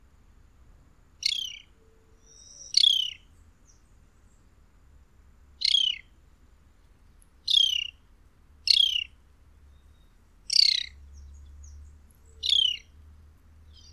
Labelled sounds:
Rufous-sided Crake (Laterallus melanophaius)
- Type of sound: call
- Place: Botucatu, São Paulo, Brazil
- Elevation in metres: 800
- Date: 2019-08-15 11:00